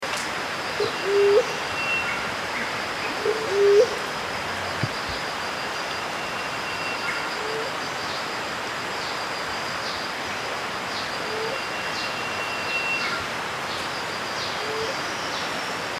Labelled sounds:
Wetar Ground Dove (Pampusana hoedtii)
- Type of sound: song
- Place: Wetar, inland from Naumatong, Lesser Sunda Islands, Indonesia
- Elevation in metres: 15
- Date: 2013-10-22 10:19